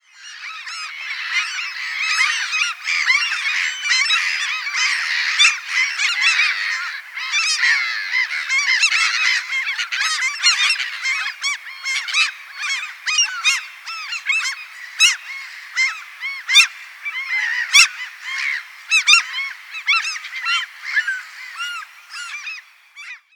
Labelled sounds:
Common Gull (Larus canus)
- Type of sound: call, flight call, song
- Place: Levanger, Levanger, Nord-Trøndelag, Norway
- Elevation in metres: 20
- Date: 2015-04-20 17:30